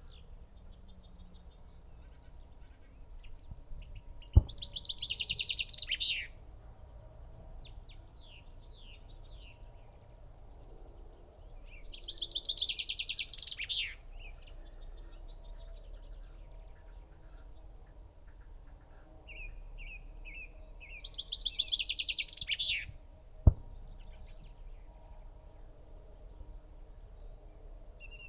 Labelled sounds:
Common Chaffinch (Fringilla coelebs)
- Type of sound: song